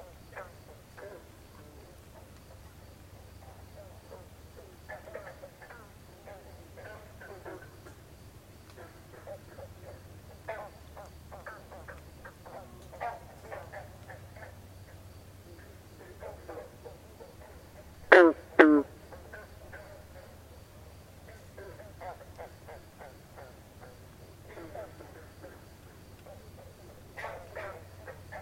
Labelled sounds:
Bronze Frog (Aquarana clamitans)
- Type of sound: advertisement call